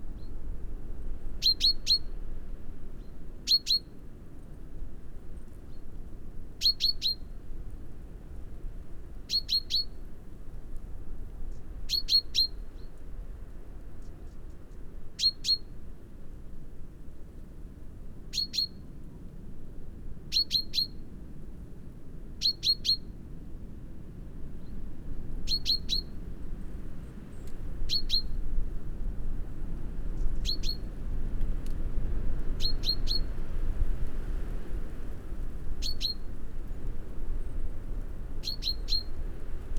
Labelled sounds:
Common Chaffinch (Fringilla coelebs)
- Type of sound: call